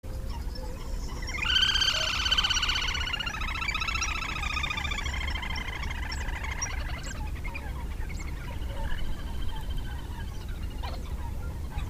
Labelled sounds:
Little Grebe (Tachybaptus ruficollis)
- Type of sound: call
- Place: doñana visitable, sevilla, andalucía, Spain
- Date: 2017-03-20